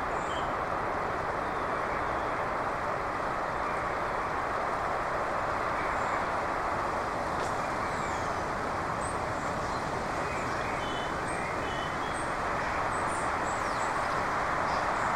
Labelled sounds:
Common Starling (Sturnus vulgaris)
- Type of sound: song